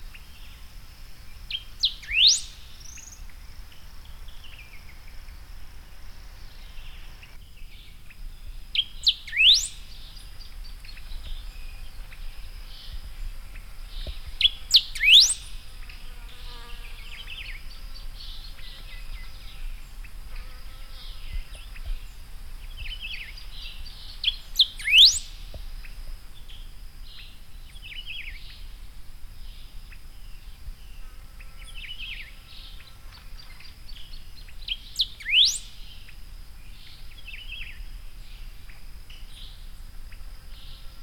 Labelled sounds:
Golden-billed Saltator (Saltator aurantiirostris)
- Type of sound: song
- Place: Comarapa, Santa Cruz, Bolivia
- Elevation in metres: 1700
- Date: 1994-12-22
- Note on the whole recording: ID certainty 100%. (Archiv. tape 26 side A track 19 seq. B)